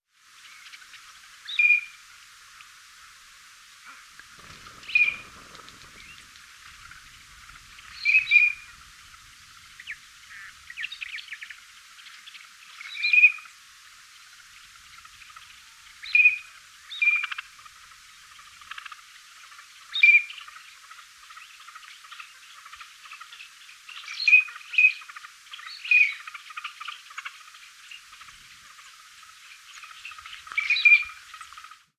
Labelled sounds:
Yellow-billed Teal (Anas flavirostris)
- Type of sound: call
- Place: Junin Lake, Junín, Peru
- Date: 2008-08-01 11:00
- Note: ID certainty 100%. (Archiv. tape 535 side A track 107 seq. A)